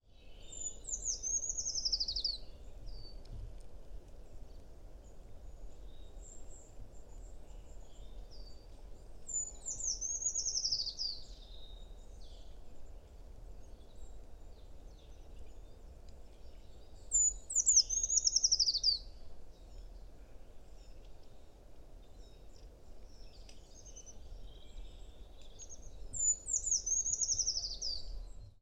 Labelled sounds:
Eurasian Treecreeper (Certhia familiaris)
- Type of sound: song
- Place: Arrondissement de Gap (near Espinasses), Hautes-Alpes, Provence-Alpes-Côte d'Azur, France
- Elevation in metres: 1400
- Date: 2024-04-06 12:47